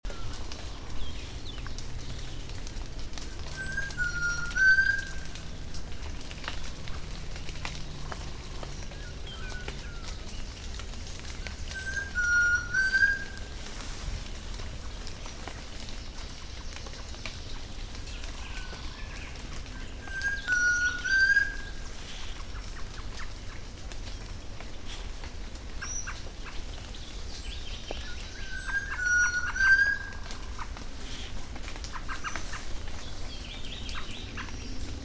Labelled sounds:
Chestnut-crowned Antpitta (Grallaria ruficapilla)
- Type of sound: song
- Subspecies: ruficapilla
- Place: Parque Natural Chicaque, Cundinamarca, Colombia
- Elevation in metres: 2300
- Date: 2017-02-19 07:30
- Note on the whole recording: At the edge of a small forest fragment along the entrance road